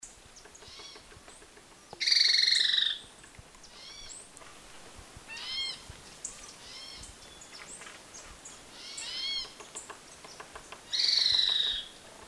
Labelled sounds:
Perija Tapaculo (Scytalopus perijanus)
- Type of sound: call
- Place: Cesar. Manaure, Serranía de Perijá, Páramo de Sabana Rubia, Colombia
- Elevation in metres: 2500
- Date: 2015-03-31 15:00